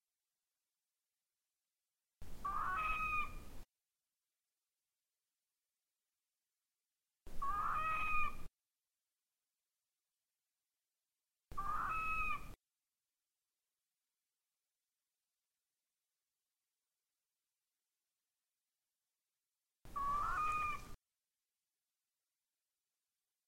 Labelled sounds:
Northern Saw-whet Owl (Aegolius acadicus)
- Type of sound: call, cry
- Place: Santa Fe, Santa Fe, New Mexico ( generalized location ), United States
- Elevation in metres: 2000
- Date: 2012-12-13 19:30